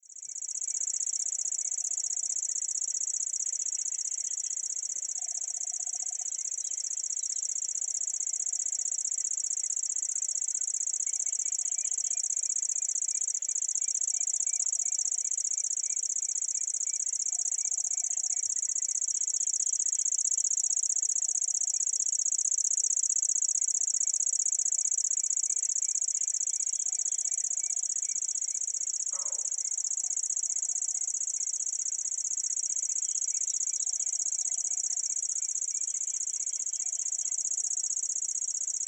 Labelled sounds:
Lanceolated Warbler (Locustella lanceolata)
- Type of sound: song
- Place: Muraviovka Park, Russian Federation
- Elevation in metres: 120
- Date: 2017-06-09 00:00